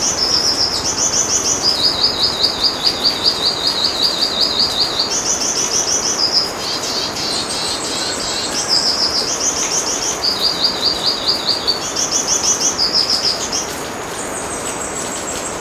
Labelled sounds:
White-bellied Erpornis (Erpornis zantholeuca)
- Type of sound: call
- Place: Kota Belud, Bahagian Pantai Barat, Sabah, Malaysia
- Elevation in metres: 280
- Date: 2018-01-28 10:00